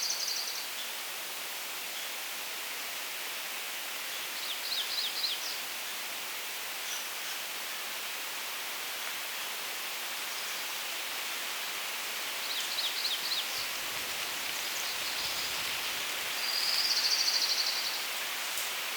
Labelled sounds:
Orange-crowned Warbler (Leiothlypis celata)
- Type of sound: song
- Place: Kintla Lake Trail GNP, Flathead County, Montana, United States
- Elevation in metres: 1200
- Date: 2017-06-15 14:01